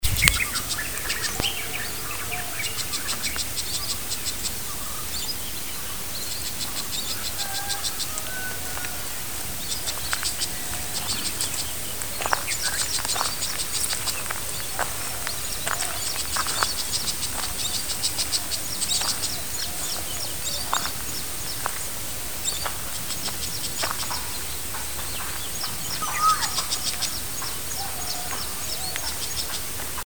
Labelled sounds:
Brown Shrike (Lanius cristatus)
- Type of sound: call
- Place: Salcete (near Curtorim), South Goa, Goa, India
- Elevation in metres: 50
- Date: 2016-02-02 08:00